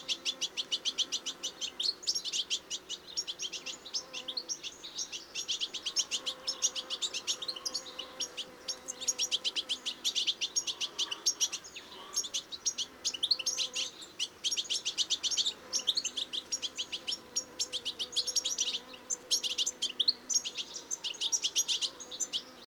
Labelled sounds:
European Goldfinch (Carduelis carduelis)
- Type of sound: begging call